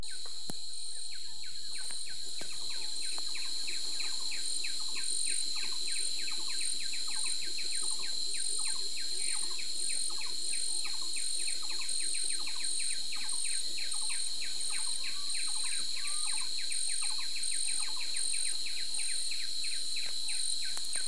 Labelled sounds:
Pin-striped Tit-Babbler (Mixornis gularis)
- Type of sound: call
- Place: Garbhanga Forest Reserve, Guwahati, Kamrup, Assam, India
- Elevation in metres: 130
- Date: 2018-05-13 17:00